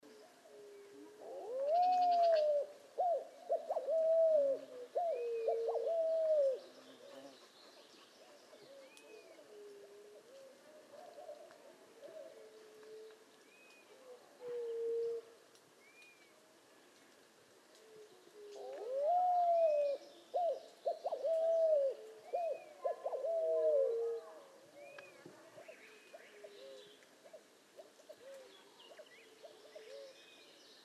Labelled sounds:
Red-billed Pigeon (Patagioenas flavirostris)
- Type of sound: song
- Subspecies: restricta
- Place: Parque La Colorada, Álamos, Sonora, Mexico
- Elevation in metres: 400
- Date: 2018-07-24 18:11